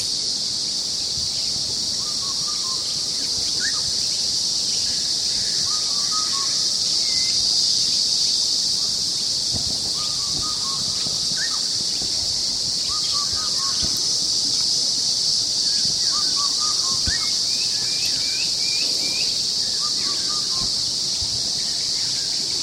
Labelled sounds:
Indian Cuckoo (Cuculus micropterus)
- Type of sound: song
- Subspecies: micropterus
- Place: Pench NP, Seoni, Madhya Pradesh, India
- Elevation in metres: 460
- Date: 2011-05-27 06:30